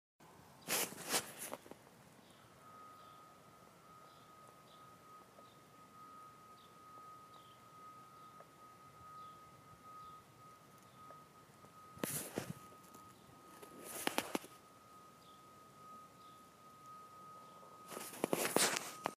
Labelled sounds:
Carolina Wren (Thryothorus ludovicianus)
- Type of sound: call
- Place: Eastman, Dodge County, Georgia, United States
- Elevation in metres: 80
- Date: 2016-12-16 12:00